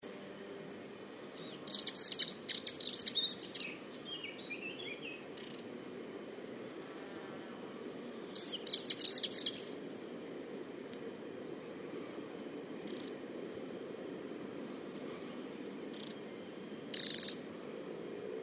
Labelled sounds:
Moltoni's Warbler (Curruca subalpina)
- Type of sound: call, song
- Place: Mezzanego, Città Metropolitana di Genova, Liguria, Italy
- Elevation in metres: 320
- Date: 2019-05-25 16:00